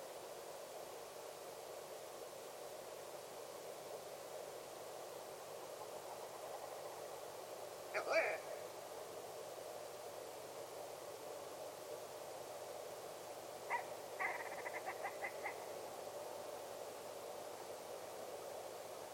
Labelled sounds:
Willow Ptarmigan (Lagopus lagopus)